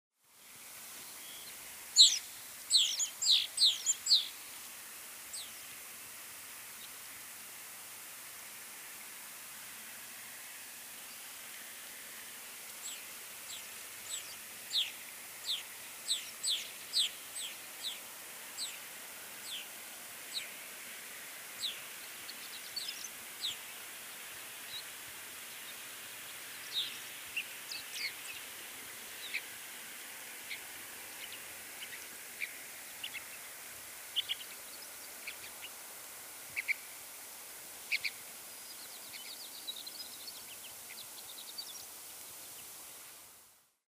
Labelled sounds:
Black Rosy Finch (Leucosticte atrata)
- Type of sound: call, flight call
- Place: Beartooth Pass area, Carbon County, Montana, United States
- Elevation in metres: 3100
- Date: 2015-06-03 09:37
- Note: pair landed and interacted, then they interacted in flight alpine tundra